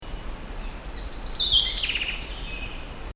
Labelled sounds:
Bridled Honeyeater (Bolemoreus frenatus)
- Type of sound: call?
- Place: Mt Lewis, Atherton Tableland, Qld, Australia
- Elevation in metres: 1000